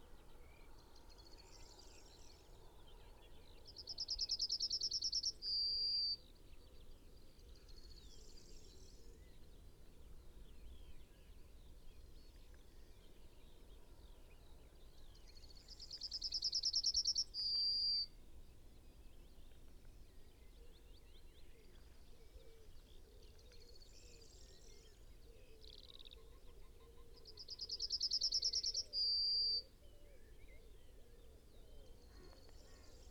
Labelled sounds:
Yellowhammer (Emberiza citrinella)
- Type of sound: song